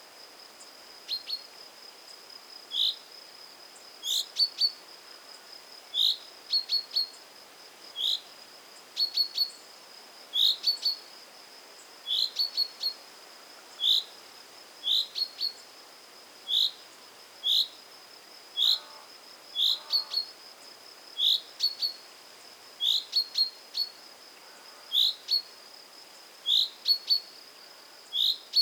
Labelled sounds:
Common Chaffinch (Fringilla coelebs)